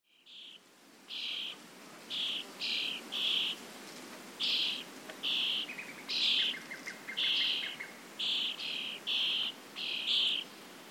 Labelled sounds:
Spotless Starling (Sturnus unicolor)
- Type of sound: begging call
- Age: adult
- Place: Rozos, San Tirso de Cando, Outes, A Coruña, Galicia, Spain
- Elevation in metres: 20
- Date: 2020-07-07 13:30